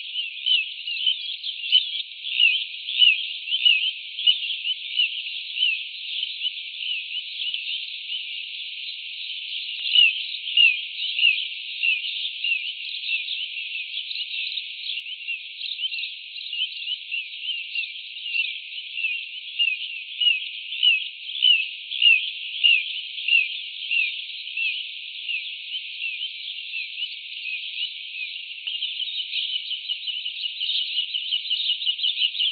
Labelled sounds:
Little Ringed Plover (Charadrius dubius)